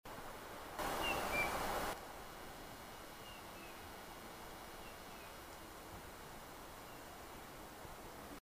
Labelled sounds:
Taiwan Bullfinch (Pyrrhula owstoni)
- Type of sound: flight call
- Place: Dasyeushan Forest Reserve, Taiwan
- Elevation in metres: 2700
- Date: 2009-04-24 16:00
- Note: probably a good species - Owston's Bullfinch